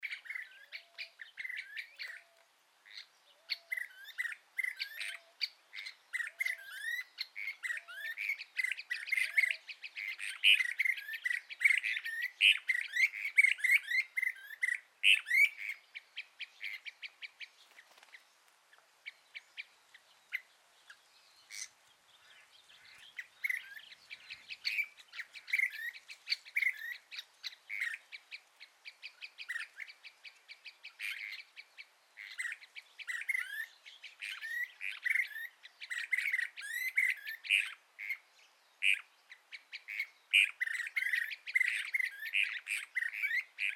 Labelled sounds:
Brown-crested Flycatcher (Myiarchus tyrannulus)
- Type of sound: call
- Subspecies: magister
- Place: Portal, Arizona, United States
- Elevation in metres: 1400
- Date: 2009-07-27 12:00
- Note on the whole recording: interaction calls of family group of five, often very complicated; divided recording, of which this is the first part